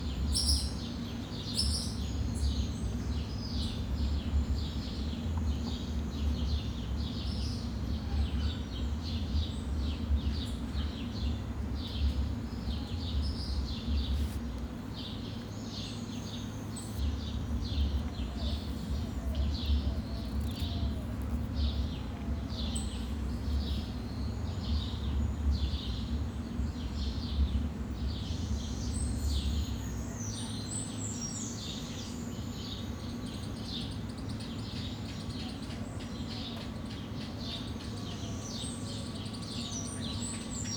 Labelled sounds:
Grey Kingbird (Tyrannus dominicensis)
- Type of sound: call, dawn song, song
- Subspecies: dominicensis
- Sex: male
- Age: adult
- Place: Dajabón, Dajabón, Dominican Republic
- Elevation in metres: 0
- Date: 2022-04-25 05:57
- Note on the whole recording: Natural intervals. Starts with two pairs of "wit-wit" calls, then after a pause comes a long bout of chattering, and after another pause a very close and loud dawn song